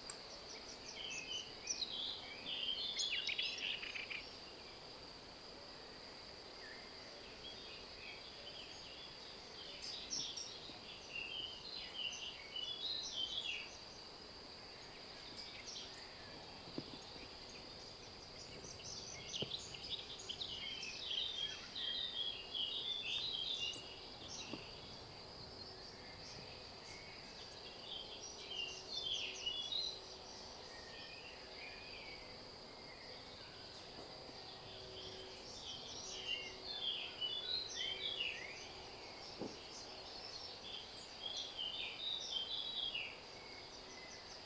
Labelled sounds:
Common Whitethroat (Curruca communis)